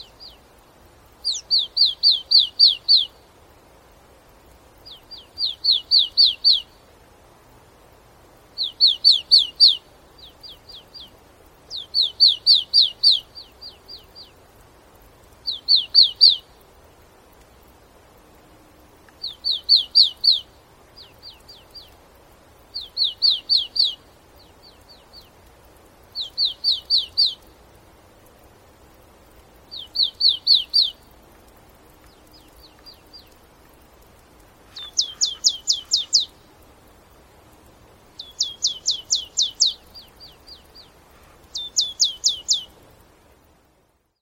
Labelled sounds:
Marsh Tit (Poecile palustris)
- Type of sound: song